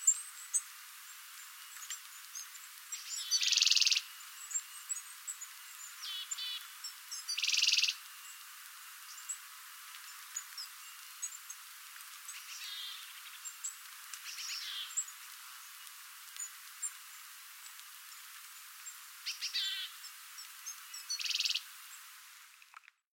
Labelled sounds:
Willow Tit (Poecile montanus)